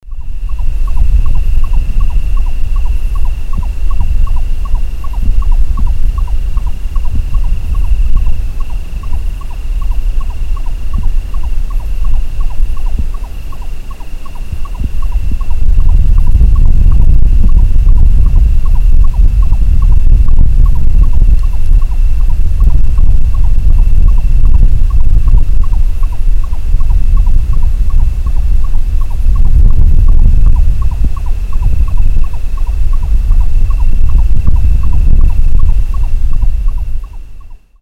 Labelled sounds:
Golden Nightjar (Caprimulgus eximius)
- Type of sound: song
- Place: Oued Jenna, Aousserd, Morocco
- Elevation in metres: 280
- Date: 2017-02-12 20:21